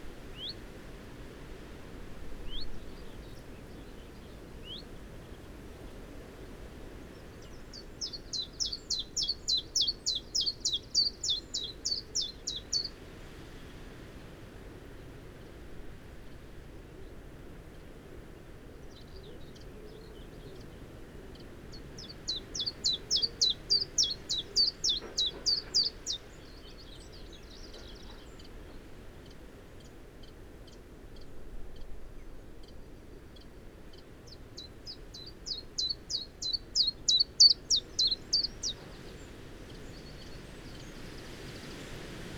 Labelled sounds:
Common Chiffchaff (Phylloscopus collybita)